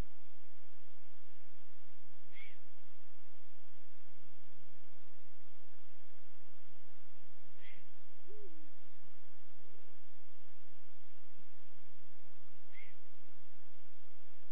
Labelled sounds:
Eurasian Eagle-Owl (Bubo bubo)